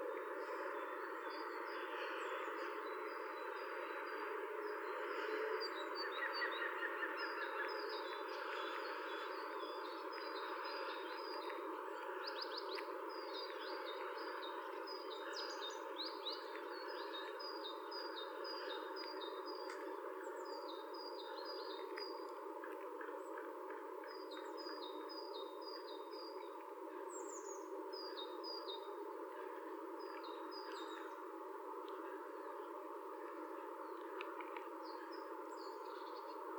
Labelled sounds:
Great Tit (Parus major)
- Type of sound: call